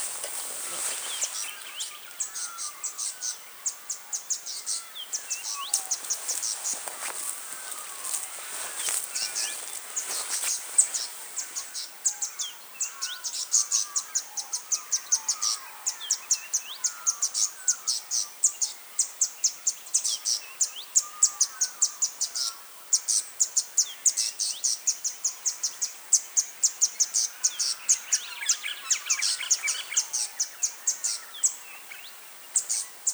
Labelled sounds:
Yellow Thornbill (Acanthiza nana)
- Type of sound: call
- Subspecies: modesta
- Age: adult
- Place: Serviceton, West Wimmera Shire, Victoria, Australia
- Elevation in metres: 120
- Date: 2022-12-17 14:00